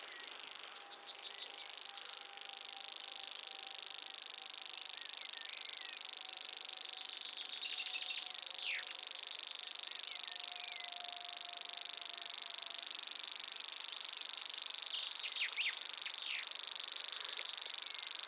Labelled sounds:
Common Grasshopper Warbler (Locustella naevia)
- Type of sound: song
- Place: Raistinger Wiesen, near Diessen, Weilheim-Schongau, Upper Bavaria, Bavaria, Germany
- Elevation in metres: 550
- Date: 2023-05-09 07:07